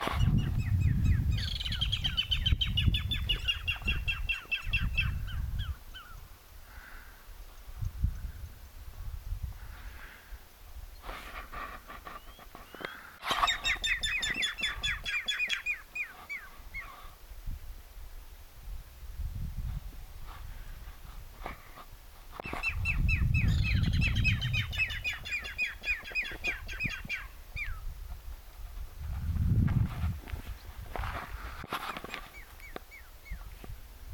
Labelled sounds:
African Rail (Rallus caerulescens)
- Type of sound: call
- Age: adult
- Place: Grassy marsh in stream, Helderfontein, Willows rd, Bloemfontein, Free State, South Africa
- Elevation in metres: 1400
- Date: 2022-06-05 09:00
- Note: saw one bird, 2 birds heard calling from grass